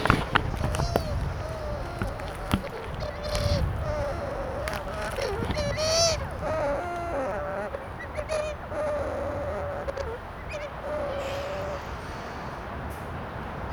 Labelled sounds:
Wedge-tailed Shearwater (Ardenna pacifica)
- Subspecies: chlororhyncha
- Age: adult
- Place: Cousin Island Special Reserve, Seychelles
- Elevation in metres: 20
- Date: 2022-01-23 09:30